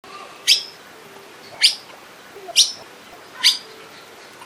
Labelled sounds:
Silver-beaked Tanager (Ramphocelus carbo)
- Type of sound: alarm call
- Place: Porto Franco, Maranhão Ecopousada Brasil, Brazil
- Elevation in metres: 280
- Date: 2018-07-11 7:23